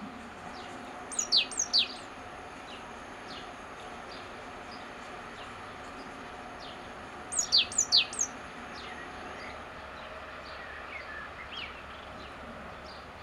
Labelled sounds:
Great Tit (Parus major)
- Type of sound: song